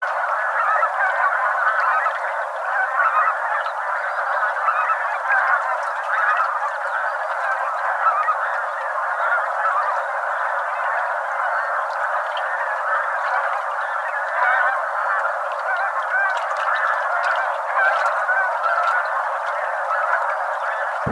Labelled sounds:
Tundra Bean Goose (Anser serrirostris)
- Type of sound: call, flight call
- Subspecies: rossicus
- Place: Rybno-Slobodskiy rayon, Respublika Tatarstan, Russian Federation
- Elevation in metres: 50
- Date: 2016-05-02 05:30